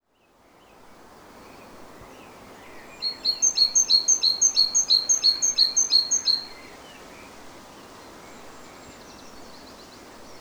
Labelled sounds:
Great Tit (Parus major)
- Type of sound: song
- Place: UEA Village, Norwich, Norfolk, United Kingdom
- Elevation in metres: 20
- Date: 2017-04-30 05:15